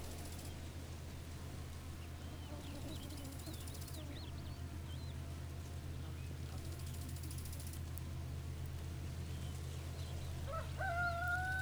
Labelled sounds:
Aegean Match Grasshopper (Ochrilidia pruinosa)
- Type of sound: calling song